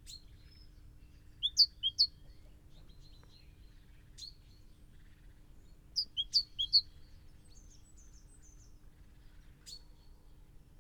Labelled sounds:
Great Tit (Parus major)
- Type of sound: call